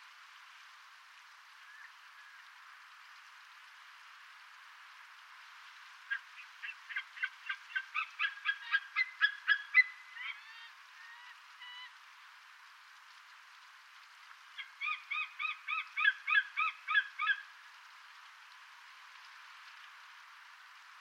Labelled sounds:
White-tailed Eagle (Haliaeetus albicilla)
- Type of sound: call